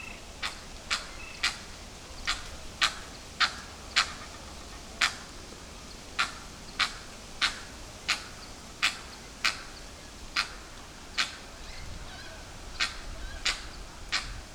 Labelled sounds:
Limpkin (Aramus guarauna)
- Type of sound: alarm call